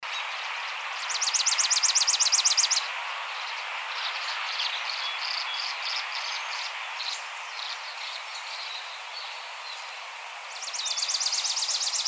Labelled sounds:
Chipping Sparrow (Spizella passerina)
- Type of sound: song
- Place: Morton Arboretum, DuPage County, Illinois, United States
- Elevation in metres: 220
- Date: 2016-04-23 07:55